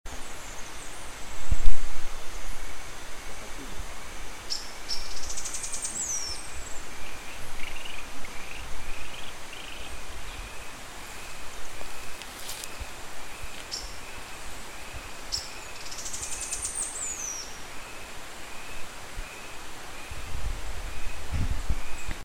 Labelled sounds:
Pacific Tuftedcheek (Pseudocolaptes johnsoni)
- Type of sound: call
- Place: Montezuma Peak Road, Pueblo Rico, Risaralda, W Andes - Tatama National Park, Colombia
- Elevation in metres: 1600
- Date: 2017-01-18 07:30